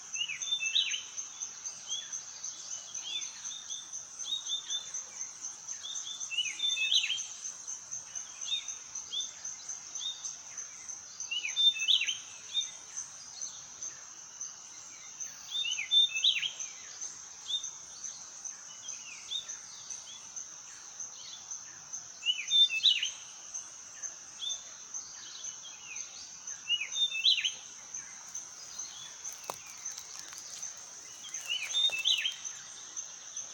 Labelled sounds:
Rufous-breasted Wren (Pheugopedius rutilus)
- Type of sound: song